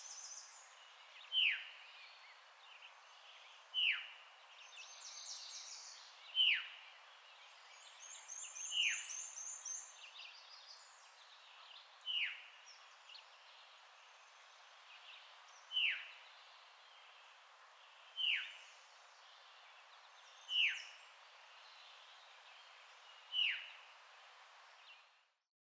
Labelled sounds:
Veery (Catharus fuscescens)
- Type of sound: call